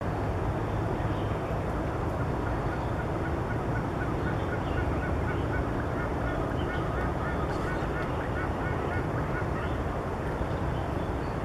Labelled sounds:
Northern Red-billed Hornbill (Tockus erythrorhynchus)
- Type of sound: call
- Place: Forêt de Bängr-Weoogo, Ouagadougou, Burkina Faso
- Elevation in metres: 300
- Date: 2018-11-07 07:30
- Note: From forest but could have been fro near the river since it sounded quite far away in the direction of the river. Made this call twice but only got it the second time. It sounds like it might even be a duet. Any ideas?